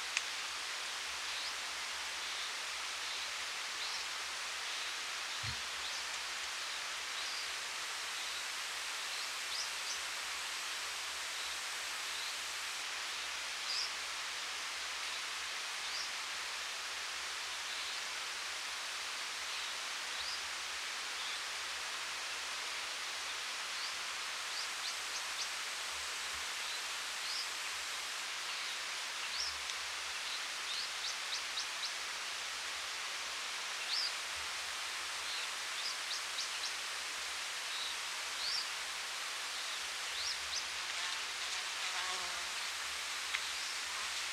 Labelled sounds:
'Fuscous Flycatcher sp.nov.' (Cnemotriccus sp)
- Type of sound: call